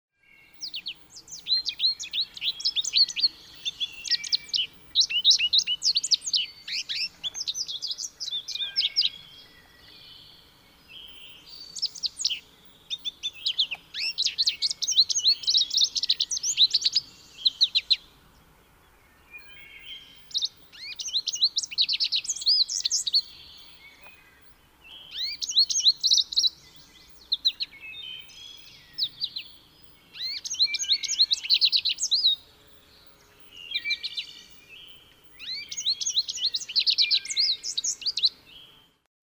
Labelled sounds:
American Goldfinch (Spinus tristis)
- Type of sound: song
- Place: Coberly Sods, Randolph Co., West Virginia, United States
- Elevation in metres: 622
- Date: 2010-05-02 16:30